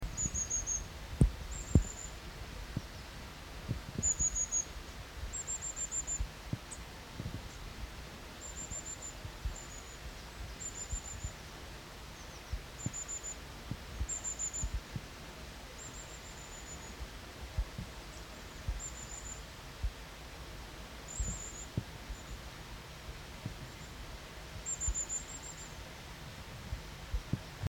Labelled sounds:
Long-tailed Tit (Aegithalos caudatus)
- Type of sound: call
- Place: Las Hurdes (near Erías), Cáceres, Extremadura, Spain
- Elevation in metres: 650
- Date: 2022-08-04 08:00